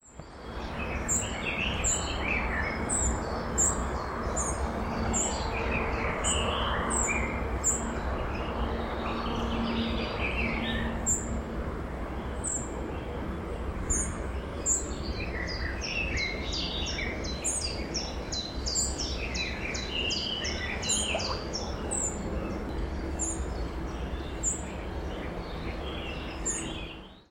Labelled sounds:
Spotted Flycatcher (Muscicapa striata)
- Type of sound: song
- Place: Berlin, Berlin, Germany
- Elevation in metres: 70
- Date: 2014-05-10 00:00